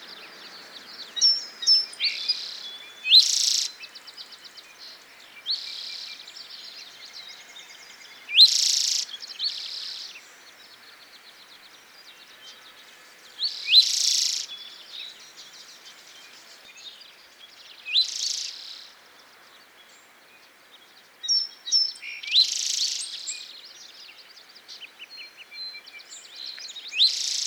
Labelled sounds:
Spotted Towhee (Pipilo maculatus)
- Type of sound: song